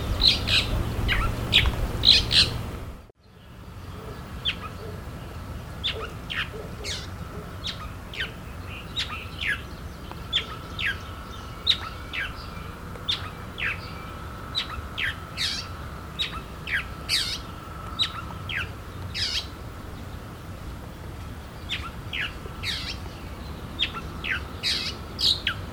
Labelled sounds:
San Cristobal Mockingbird (Mimus melanotis)
- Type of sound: song